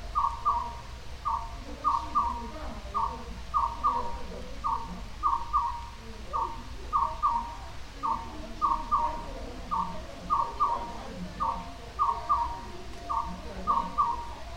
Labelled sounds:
Oriental Scops Owl (Otus sunia)
- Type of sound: song